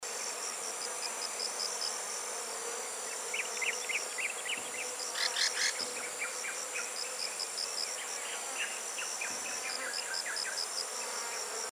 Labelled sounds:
Philippine Pygmy Woodpecker (Yungipicus maculatus)
- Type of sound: call
- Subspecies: fulvifasciatus
- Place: New Bataan (near Maragusan), Compostela Valley, Davao Region, Philippines
- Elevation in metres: 1200
- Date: 2020-02-12 16:59